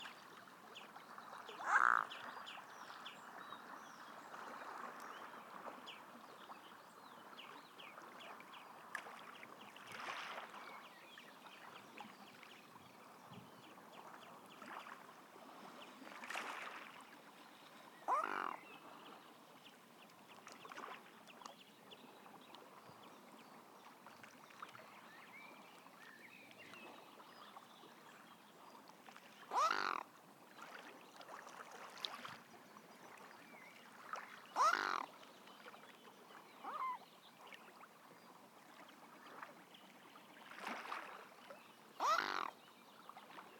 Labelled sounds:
Mute Swan (Cygnus olor)
- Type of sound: call
- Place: Lummelunda, Gotland, Sweden
- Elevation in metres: 0
- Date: 2015-05-28 06:41
- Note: A group of 20-25 swans lay still in the water in a bay, both white and grey birds, some 100 m away. When they saw me, a few started to approach me while calling like this